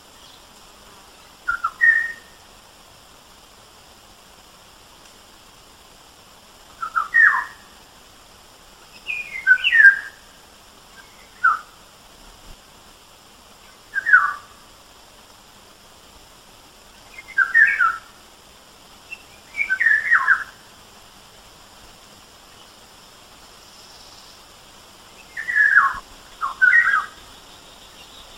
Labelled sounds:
Eurasian Golden Oriole (Oriolus oriolus)
- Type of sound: song